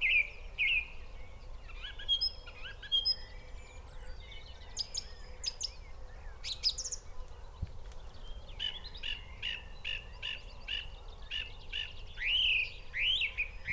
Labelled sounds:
Song Thrush (Turdus philomelos)
- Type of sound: song